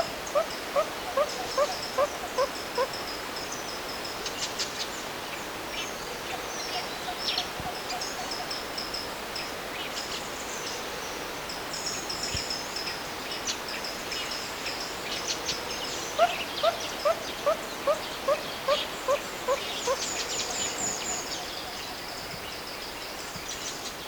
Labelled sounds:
Long-tailed Ground Roller (Uratelornis chimaera)
- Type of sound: song